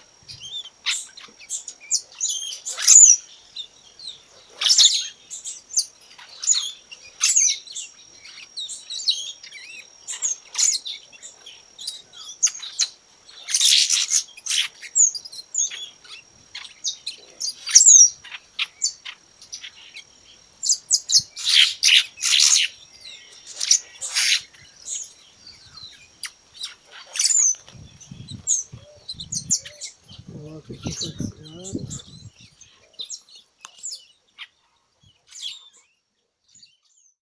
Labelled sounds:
Screaming Cowbird (Molothrus rufoaxillaris)